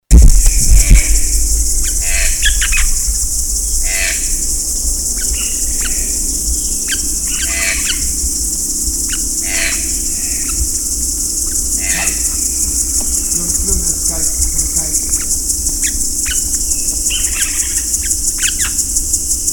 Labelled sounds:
Lineated Woodpecker (Dryocopus lineatus)
- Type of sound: call
- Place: Puerto Canoas, Iguazú, Misiones, Argentina
- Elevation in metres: 220
- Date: 2005-01-24 11:00